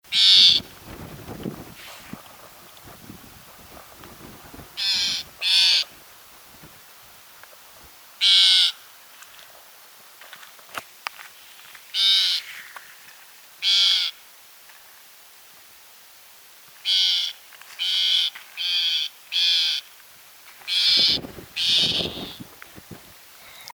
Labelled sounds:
Loggerhead Shrike (Lanius ludovicianus)
- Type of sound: alarm call, call
- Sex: female, male
- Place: Caliente, Lincoln County, Nevada, United States
- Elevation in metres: 1500
- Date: 2018-05-24 13:30
- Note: Both adults of a pair near nest with at least one recently fledged juvenile. Close bird about 50ft away. Joshua tree forest with understory of cholla and other mixed shrubs